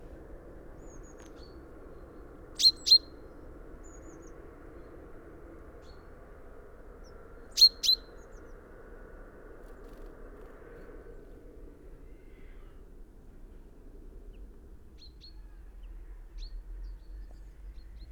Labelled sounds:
Common Chaffinch (Fringilla coelebs)
- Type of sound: call
- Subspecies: coelebs
- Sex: male
- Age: adult
- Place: Ryedale District (near Helperthorpe), North Yorkshire, England, United Kingdom
- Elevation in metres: 80
- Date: 2020-02-05 07:18